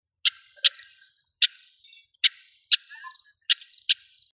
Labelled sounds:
Booted Warbler (Iduna caligata)
- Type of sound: call
- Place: Sangli, Maharashtra, India
- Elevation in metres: 550
- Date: 2013-11-28 09:00
- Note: From it's behavior it looks like Booted warbler Hippolais callgata. It is quite difficult to identify by their morphological character. Sure sound is different of each species. I want to co relate call and species. Now after experience and matching with sonograph of recent recording I could say it is Booted warbler